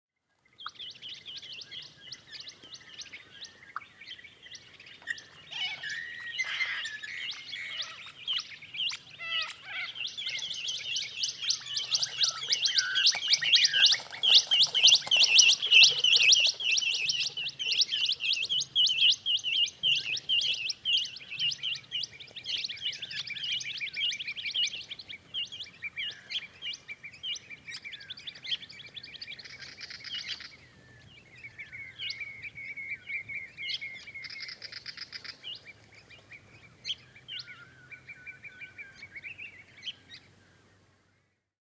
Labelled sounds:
Mulga Parrot (Psephotellus varius)
- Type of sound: call
- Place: Paroo Darling National Park, New South Wales, Australia
- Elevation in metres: 120
- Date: 2021-10-03 08:00